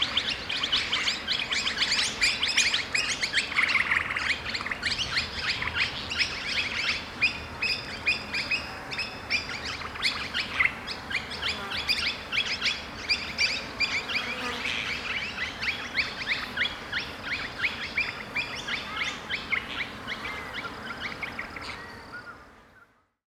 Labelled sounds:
Noisy Miner (Manorina melanocephala)
- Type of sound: call